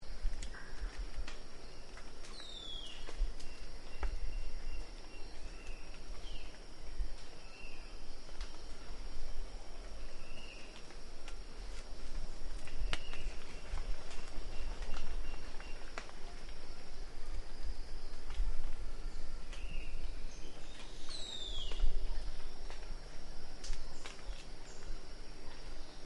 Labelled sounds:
White-browed Hawk (Leucopternis kuhli)
- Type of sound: song
- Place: Cristalino Jungle Lodge, MT, Brazil
- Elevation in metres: 260
- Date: 2011-09-18 06:09
- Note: From a fairly distant bird. Habitat is terra firme forest